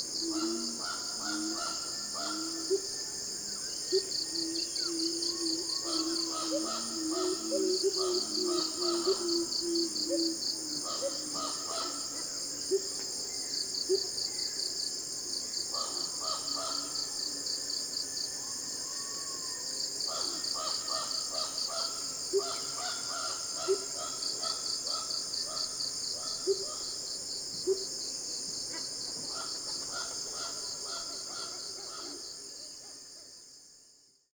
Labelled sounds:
Lesser Coucal (Centropus bengalensis)
- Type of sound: song